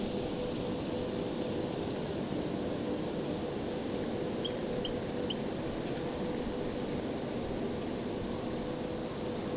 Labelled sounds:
Water Rail (Rallus aquaticus)
- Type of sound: nocturnal flight call
- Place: Moeskroen, Henegouwen, Waals Gewest, Belgium
- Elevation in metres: 30
- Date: 2020-05-12 00:23